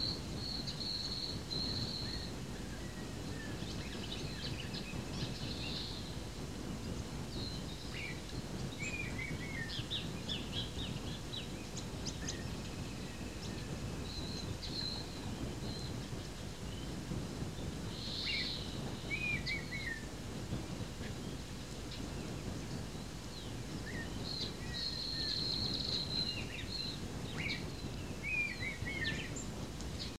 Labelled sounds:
Red-winged Tinamou (Rhynchotus rufescens)
- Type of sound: song